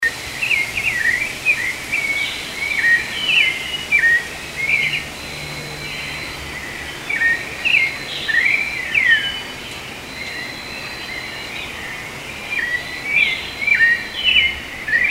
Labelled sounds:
Clay-colored Thrush (Turdus grayi)
- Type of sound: song
- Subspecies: casius
- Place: Hotel Bougainvillea, San Jose, Costa Rica
- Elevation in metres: 1500
- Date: 2012-06-28